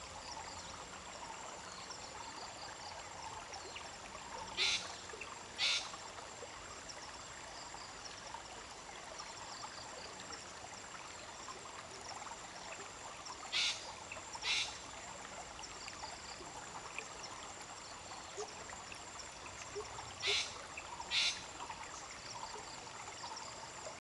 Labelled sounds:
Racket-tailed Treepie (Crypsirina temia)
- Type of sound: call
- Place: Ungaran Timur, Semarang, Jawa Tengah, Indonesia
- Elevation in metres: 200
- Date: 2007-02-10 10:00